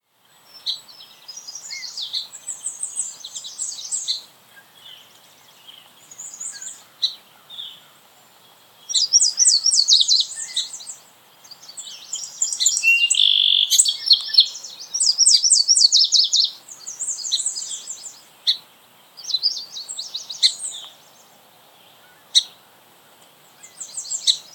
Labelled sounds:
American Yellow Warbler (Setophaga aestiva)
- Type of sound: song
- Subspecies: aestiva
- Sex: male
- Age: adult
- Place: Britannia Conservation Area, Ottawa, Ottawa, Ontario, Canada
- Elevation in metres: 50
- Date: 2022-06-11 07:03
- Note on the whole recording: Natural vocalizations Recorded using Motorola Edge 5G with Dolby On app; edited with Audacity: high-pass filter